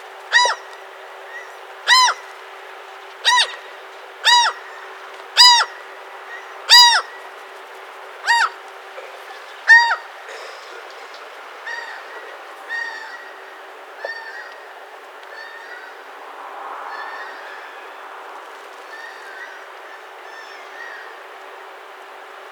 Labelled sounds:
White-eyed Gull (Ichthyaetus leucophthalmus)
- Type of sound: call